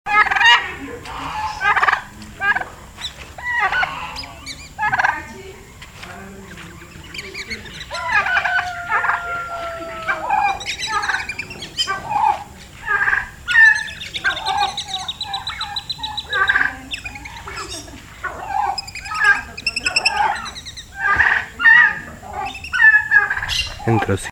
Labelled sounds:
Black-bellied Whistling Duck (Dendrocygna autumnalis)
- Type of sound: song
- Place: Coloso, Sucre, Montes de Maria, Colombia
- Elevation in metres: 300
- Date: 2011-08-08 08:00